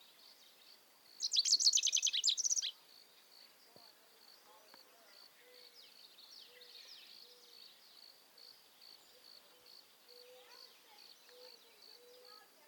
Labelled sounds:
Rufous-crowned Sparrow (Aimophila ruficeps)
- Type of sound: song